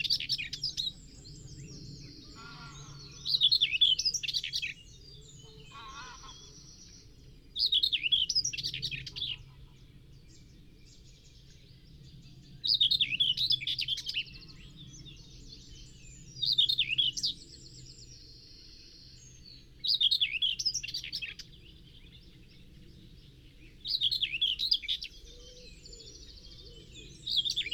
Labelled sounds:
Common Whitethroat (Curruca communis)
- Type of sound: song